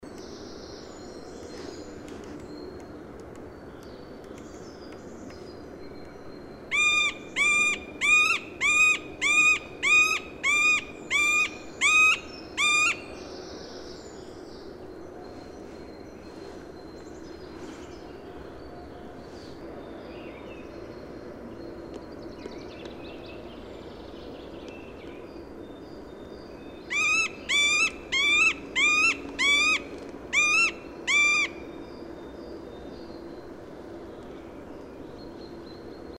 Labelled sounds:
Middle Spotted Woodpecker (Dendrocoptes medius)
- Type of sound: song
- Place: Draved skov, Løgumkloster, Tønder, Denmark
- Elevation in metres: 30
- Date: 2015-03-05 08:15